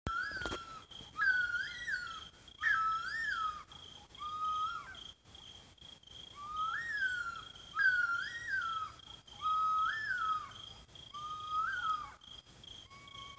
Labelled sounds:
Sri Lanka Bay Owl (Phodilus assimilis)
- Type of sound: call
- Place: Ernakulam, Kerala, India
- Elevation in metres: 50
- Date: 2017-02-04 05:30
- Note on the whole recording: Adult bird calling at a roost site before dawn